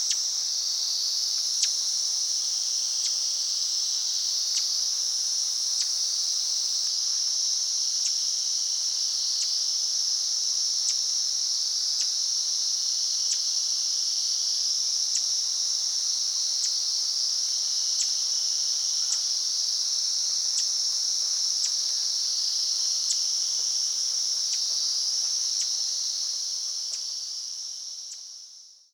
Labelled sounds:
Scaly-breasted Cupwing (Pnoepyga albiventer)
- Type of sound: call